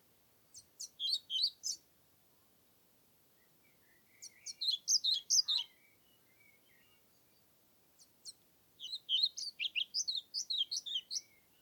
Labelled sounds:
European Pied Flycatcher (Ficedula hypoleuca)
- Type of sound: song